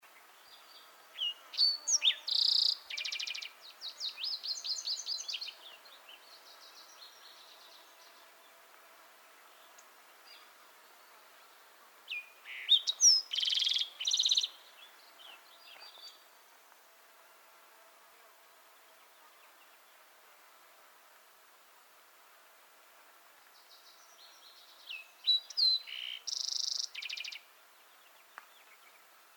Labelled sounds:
Green-tailed Towhee (Pipilo chlorurus)
- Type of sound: song
- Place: Hunter Mountain, Death Valley National Park, Inyo County, United States
- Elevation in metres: 2000
- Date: 1995-06-24